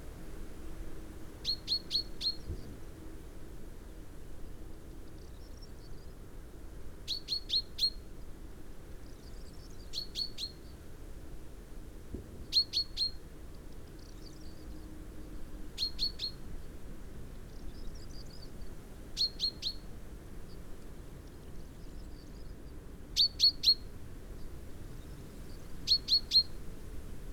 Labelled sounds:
Common Chaffinch (Fringilla coelebs)
- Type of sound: call